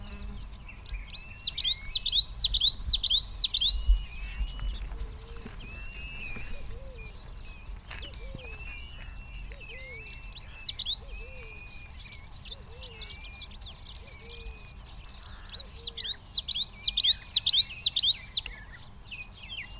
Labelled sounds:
Red-faced Crombec (Sylvietta whytii)
- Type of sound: song
- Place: KIA Lodge, Kilimanjaro, Tanzania
- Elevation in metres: 900
- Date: 2017-02-06 07:02
- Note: Natural vocalization from two birds at eye level